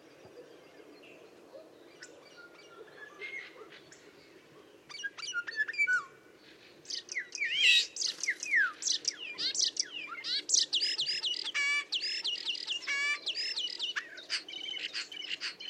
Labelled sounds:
Common Starling (Sturnus vulgaris)
- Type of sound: song